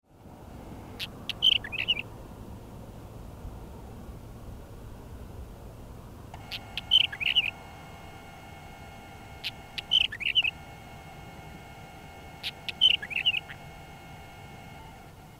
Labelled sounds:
Mourning Wheatear (Oenanthe lugens)
- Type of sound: song
- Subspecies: warriae
- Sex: male
- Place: Har Hanegev Hadromi, Be'er Sheva, South District, Israel
- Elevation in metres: 420
- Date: 2017-11-17 07:30